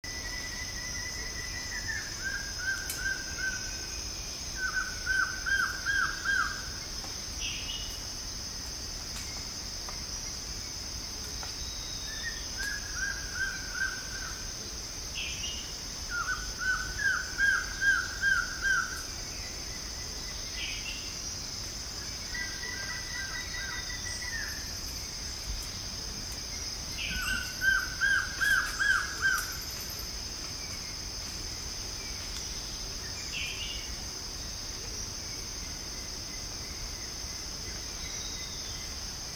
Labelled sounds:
Collared Trogon (Trogon collaris)
- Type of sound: song
- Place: Centro de Investigación y Conservación de Río Los Amigos (CICRA), Peru
- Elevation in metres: 260
- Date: 2018-08-18 07:00